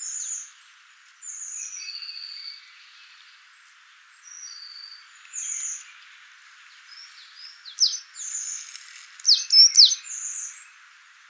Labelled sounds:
Coal Tit (Periparus ater)